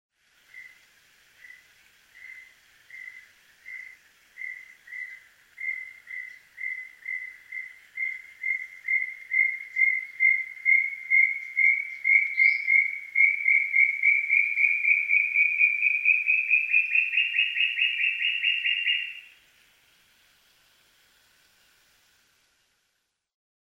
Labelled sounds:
Brown Tinamou (Crypturellus obsoletus)
- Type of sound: song
- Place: Itatiaia NP, Tres Picos trail, RJ, Brazil
- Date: 2004-02-22